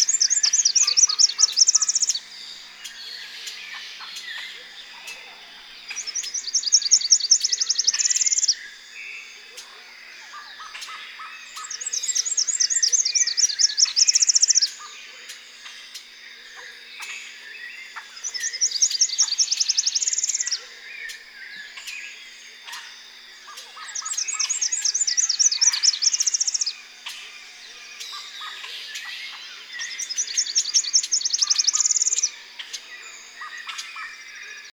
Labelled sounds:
Tropical Parula (Setophaga pitiayumi)
- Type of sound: song